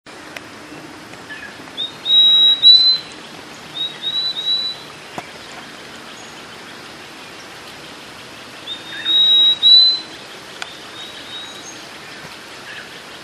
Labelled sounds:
Purple-throated Euphonia (Euphonia chlorotica)
- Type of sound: song
- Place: Sede campestre da ADUFG, Hidrolândia, Goiás, Brazil
- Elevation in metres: 750
- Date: 2017-08-03 09:44